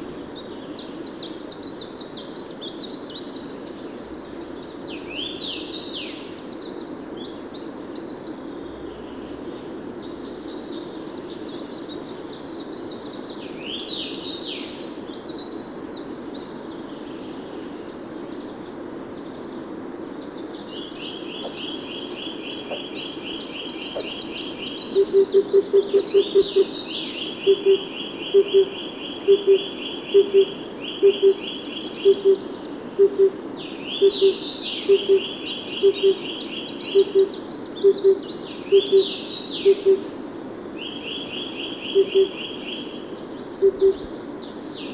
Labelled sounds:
Oriental Cuckoo (Cuculus optatus)
- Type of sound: song